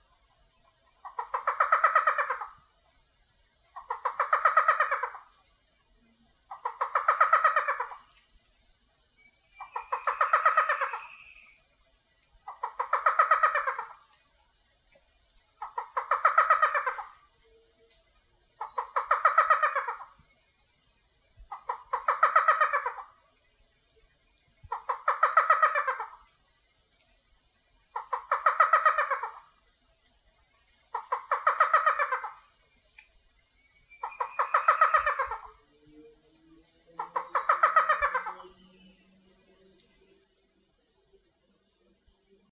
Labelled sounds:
Cryptic Forest Falcon (Micrastur mintoni)